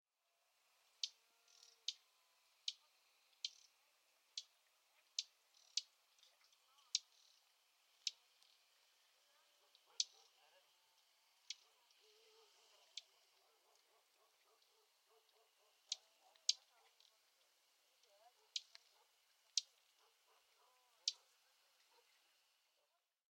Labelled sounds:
Dusky Warbler (Phylloscopus fuscatus)
- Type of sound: call
- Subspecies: fuscatus
- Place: Khurkh Bird Ringing Station, Binder, Khentii, Mongolia
- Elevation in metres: 1100
- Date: 2022-08-27 06:00